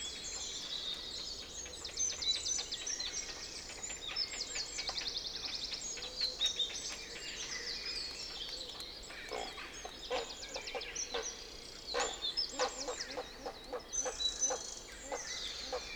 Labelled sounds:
Grey Heron (Ardea cinerea)